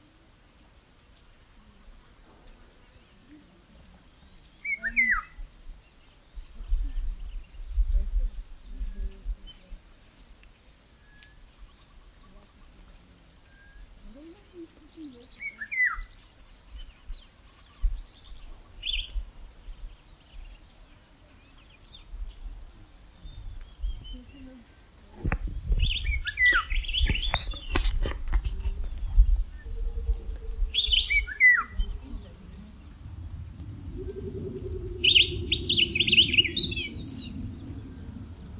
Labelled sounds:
Collared Palm Thrush (Cichladusa arquata)
- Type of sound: song